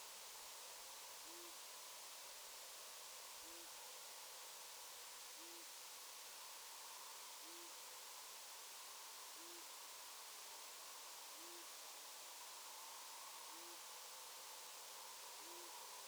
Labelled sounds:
Long-eared Owl (Asio otus)
- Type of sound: song